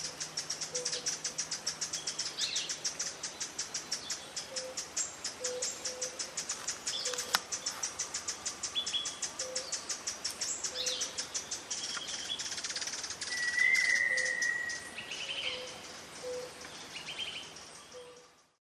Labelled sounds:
Rufous-tailed Hummingbird (Amazilia tzacatl)